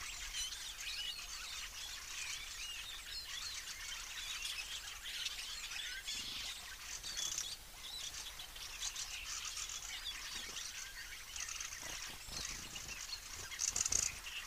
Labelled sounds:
Mistle Thrush (Turdus viscivorus)